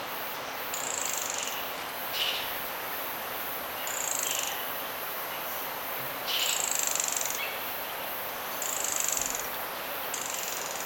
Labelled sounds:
Swynnerton's Robin (Swynnertonia swynnertoni)
- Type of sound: alarm call, call
- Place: Vikongwa camp and general area, Ndundulu, Udzungwa Mts, Tanzania
- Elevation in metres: 1385
- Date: 2018-11-03 15:39